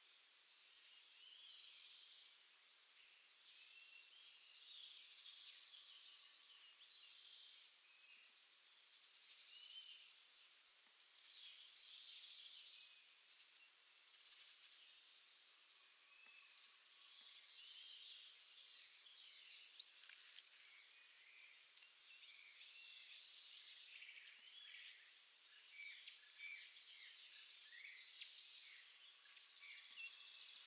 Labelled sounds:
Brown Creeper (Certhia americana)